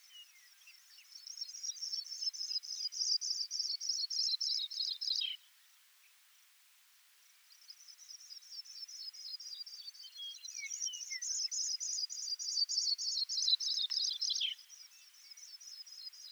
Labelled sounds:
Sprague's Pipit (Anthus spragueii)
- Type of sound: flight song